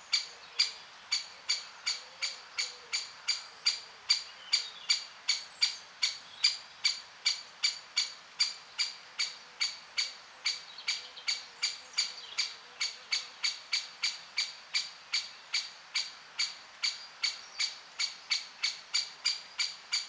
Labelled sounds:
Great Spotted Woodpecker (Dendrocopos major)
- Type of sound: call